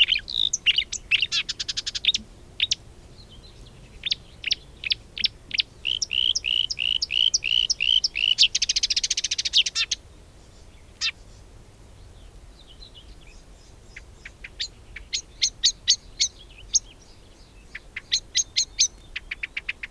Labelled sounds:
Marsh Warbler (Acrocephalus palustris)
- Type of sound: song